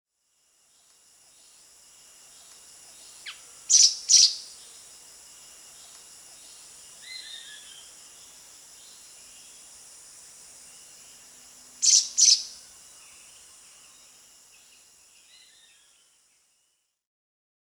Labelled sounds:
Streaked Bulbul (Ixos malaccensis)
- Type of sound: song
- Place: Danum Valley, Sabah, Borneo, Malaysia
- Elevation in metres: 240